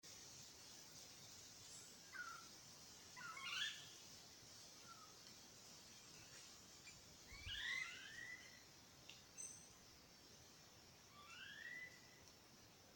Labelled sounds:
Black-faced Cotinga (Conioptilon mcilhennyi)
- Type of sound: call
- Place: Pôrto Acre, Porto Acre, State of Acre, Brazil
- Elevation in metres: 150
- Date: 2018-08-05 15:00